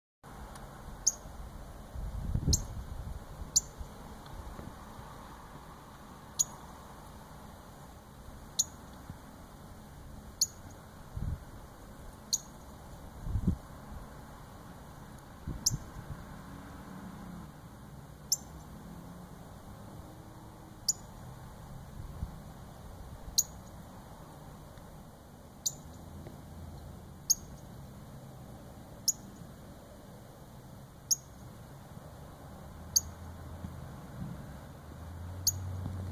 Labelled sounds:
Pyrrhuloxia (Cardinalis sinuatus)
- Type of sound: call
- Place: Hereford, Cochise County, Arizona, United States
- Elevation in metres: 1500
- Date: 2015-11-28 13:00
- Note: Pyrrhuloxia was calling repeatedly from mesquite. Some wind